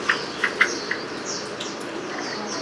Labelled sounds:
Pale Thrush (Turdus pallidus)
- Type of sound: call
- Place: Dongyin Nursery, Taiwan
- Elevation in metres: 20
- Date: 2021-04-15 16:00